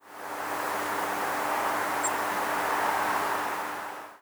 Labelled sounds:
European Robin (Erithacus rubecula)
- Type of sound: nocturnal flight call
- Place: Tartu, Tartu City, Tartu maakond, Estonia
- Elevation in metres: 70
- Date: 2019-09-17 21:30